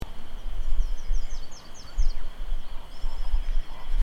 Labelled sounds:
Slate-throated Whitestart (Myioborus miniatus)
- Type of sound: song
- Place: Heliconia, Antioquia, Colombia
- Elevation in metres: 1900
- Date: 2017-06-28 07:00